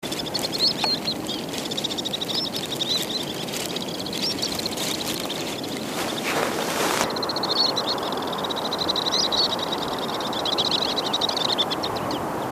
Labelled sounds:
Alpine Swift (Tachymarptis melba)
- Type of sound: flight call
- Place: Stepantsminda (Kazbegi), Caucasius Mountains, Georgia
- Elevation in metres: 2200
- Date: 2013-05-06 09:00